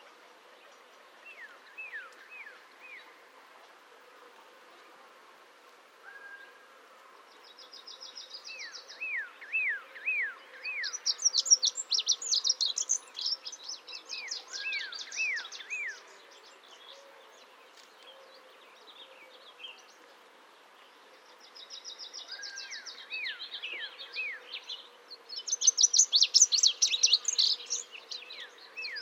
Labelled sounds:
Lazuli Bunting (Passerina amoena)
- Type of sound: song